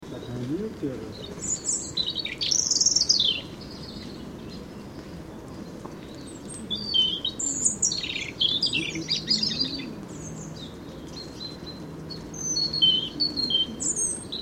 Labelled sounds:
European Robin (Erithacus rubecula)
- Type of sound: song
- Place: Meyzieu, Rhône, Auvergne-Rhône-Alpes, France
- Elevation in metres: 190
- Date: 2018-02-14 10:30